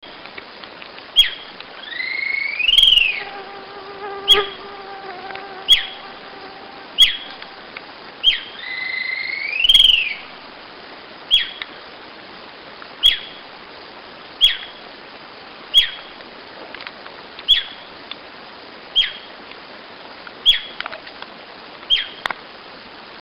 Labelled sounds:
Russet-winged Spadebill (Platyrinchus leucoryphus)
- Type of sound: call, song
- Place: RPPN Chácara Edith, Brusque, Santa Catarina, Brazil
- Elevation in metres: 53
- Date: 2008-05-23 15:42